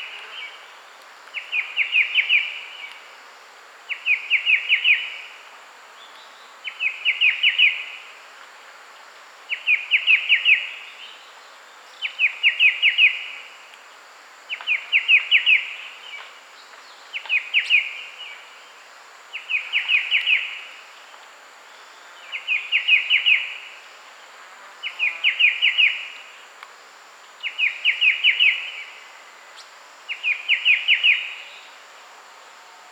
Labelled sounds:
Blyth's Shrike-babbler (Pteruthius aeralatus)
- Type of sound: song